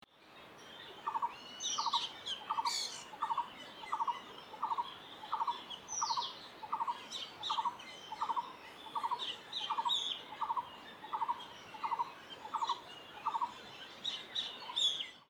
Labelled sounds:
Blue-throated Barbet (Psilopogon asiaticus)
- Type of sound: song
- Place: Upper Rispana Gorge Forests, India
- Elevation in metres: 1300
- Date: 2023-02-22 09:30